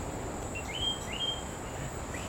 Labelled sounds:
Melanesian Flycatcher (Myiagra caledonica)
- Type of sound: song
- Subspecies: melanura
- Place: Ilvualam plantation, Vanuatu
- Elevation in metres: 22
- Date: 2020-12-10 16:08